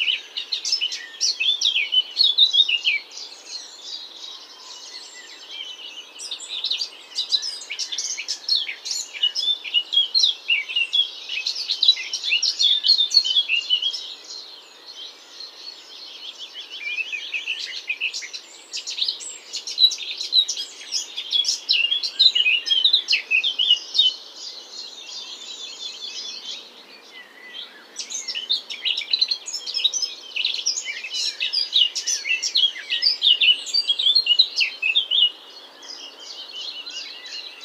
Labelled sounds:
Eurasian Blackcap (Sylvia atricapilla)
- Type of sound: song